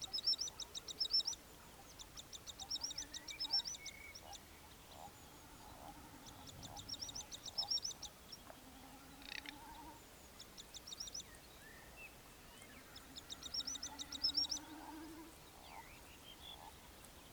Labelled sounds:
Common Sandpiper (Actitis hypoleucos)